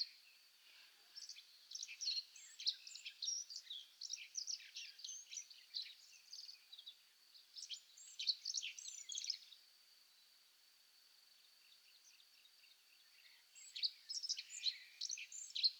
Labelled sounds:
Black-faced Bunting (Emberiza spodocephala)
- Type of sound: subsong